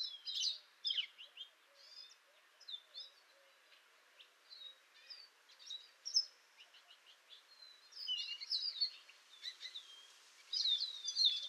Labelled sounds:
Lesser Goldfinch (Spinus psaltria)
- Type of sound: song